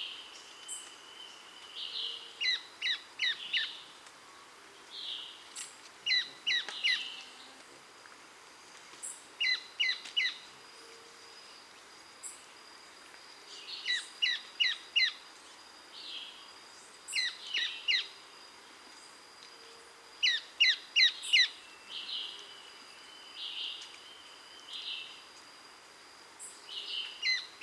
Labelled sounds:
Black-hooded Antwren (Formicivora erythronotos)